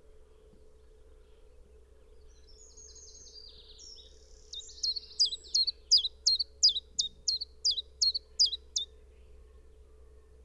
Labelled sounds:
Common Chiffchaff (Phylloscopus collybita)
- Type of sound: song